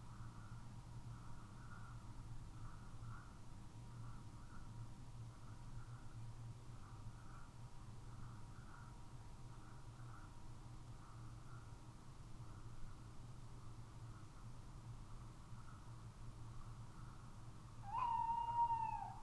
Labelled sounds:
Tawny Owl (Strix aluco)
- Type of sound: call